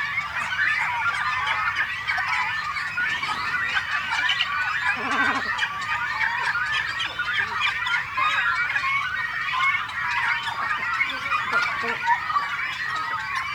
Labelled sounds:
Great Cormorant (Phalacrocorax carbo)